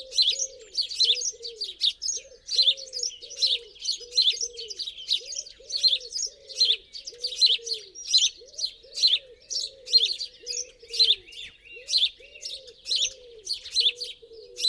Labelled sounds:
House Sparrow (Passer domesticus)
- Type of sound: call